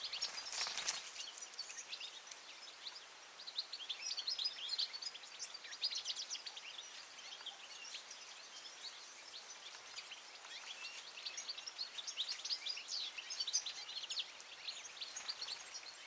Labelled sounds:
European Goldfinch (Carduelis carduelis)